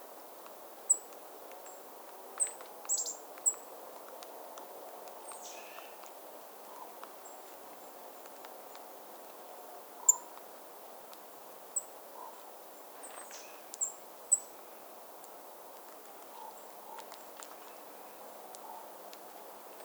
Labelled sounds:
Carolina Chickadee (Poecile carolinensis)
- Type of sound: call
- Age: adult
- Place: Stony Man Overlook, SNP, Page County, Virginia, United States
- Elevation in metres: 950
- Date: 2024-02-06 10:40